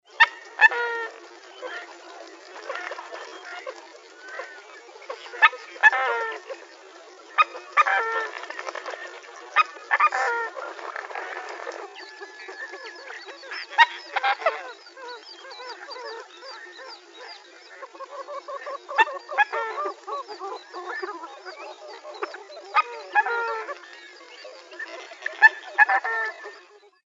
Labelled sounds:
Coscoroba Swan (Coscoroba coscoroba)
- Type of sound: call
- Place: Saladillo, Buenos Aires, Argentina
- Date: 1986-01-01